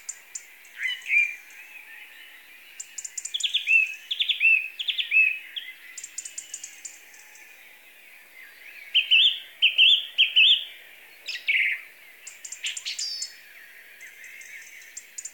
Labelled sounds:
Song Thrush (Turdus philomelos)
- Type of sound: song